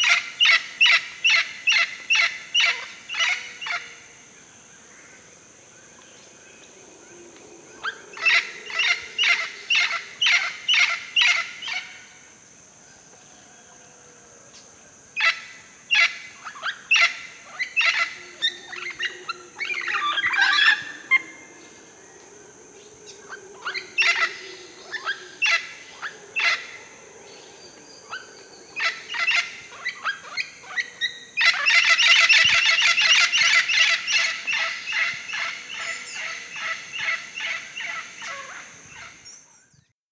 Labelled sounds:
Red-lored Amazon (Amazona autumnalis)